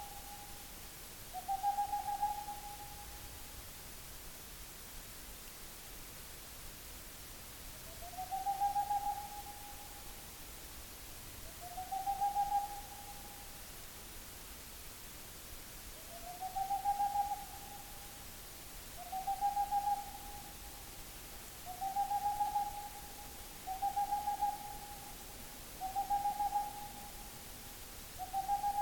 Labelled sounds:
Boreal Owl (Aegolius funereus)
- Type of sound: song